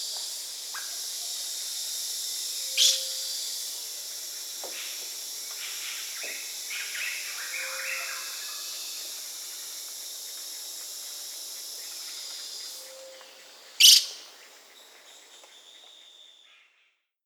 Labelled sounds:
Olivaceous Flatbill (Rhynchocyclus olivaceus)
- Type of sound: call